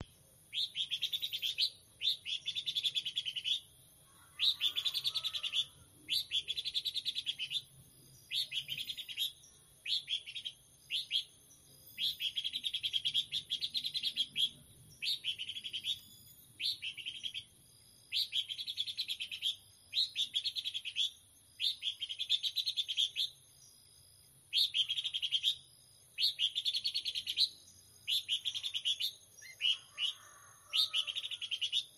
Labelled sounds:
Horsfield's Babbler (Malacocincla sepiaria)
- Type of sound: alarm call
- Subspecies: sepiaria
- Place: Goa Kiskendo, Kabupaten Kulon Progo, Daerah Istimewa Yogyakarta, Indonesia
- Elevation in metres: 700
- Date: 2017-02-27 10:00
- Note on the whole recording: birds seen at Pine Plantation